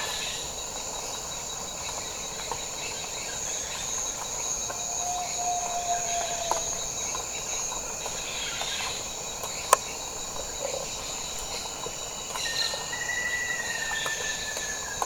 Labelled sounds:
Thrush-like Antpitta (Myrmothera campanisona)
- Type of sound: song